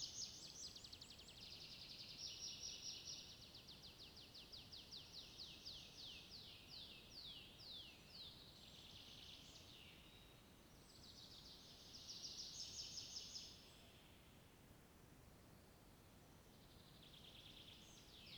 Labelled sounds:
Tree Pipit (Anthus trivialis)
- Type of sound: song